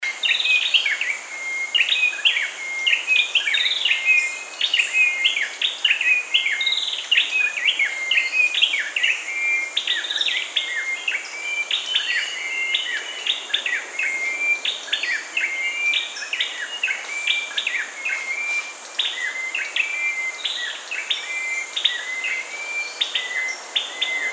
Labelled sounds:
Philippine Tailorbird (Orthotomus castaneiceps)
- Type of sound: song
- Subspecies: rabori
- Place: Negros; Mt. Canlaon, Philippines
- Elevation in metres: 850
- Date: 2010-04-25